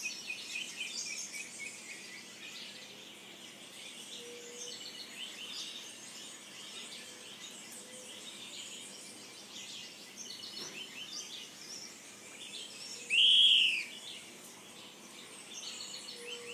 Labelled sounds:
Yellow-bellied Elaenia (Elaenia flavogaster)
- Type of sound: call